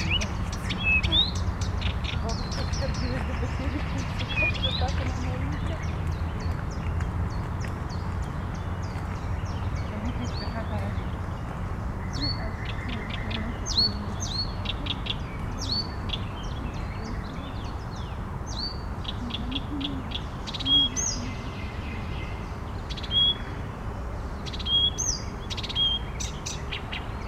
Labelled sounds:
Blyth's Reed Warbler (Acrocephalus dumetorum)
- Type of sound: song